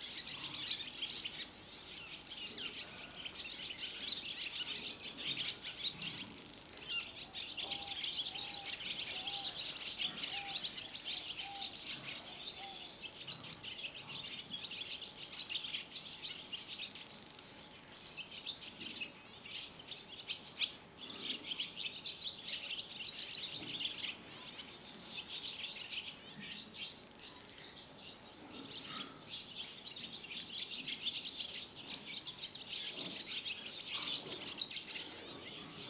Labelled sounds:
Barn Swallow (Hirundo rustica)